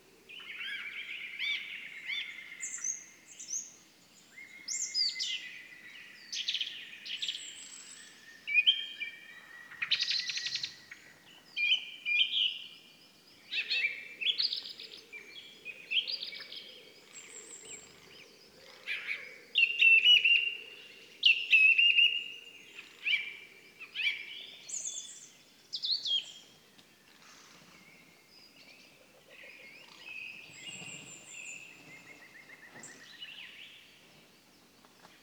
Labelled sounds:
Song Thrush (Turdus philomelos)
- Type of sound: song